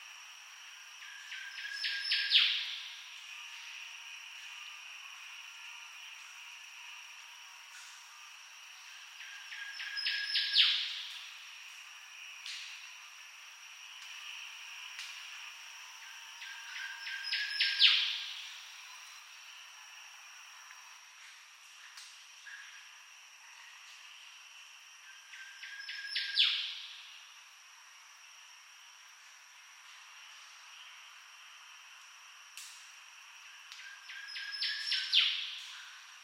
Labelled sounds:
Mangrove Whistler (Pachycephala cinerea)
- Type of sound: song
- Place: Ban Bang Pat Mangroves, Sri Phang Nga Province, Thailand
- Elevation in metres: 10
- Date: 2015-02-09 07:30